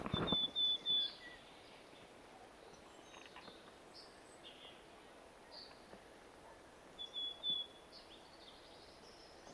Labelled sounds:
Willow Tit (Poecile montanus)
- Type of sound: song
- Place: Gmina Krzeszowice (near Psary), chrzanowski, małopolskie, Poland
- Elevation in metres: 420
- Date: 2022-04-09 17:30